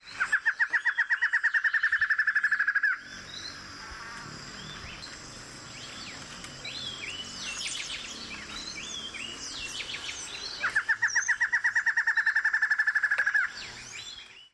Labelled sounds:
Barred Antshrike (Thamnophilus doliatus)
- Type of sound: song
- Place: La Mucuy, Sierra Nevada NP, Merida, Venezuela
- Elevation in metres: 1700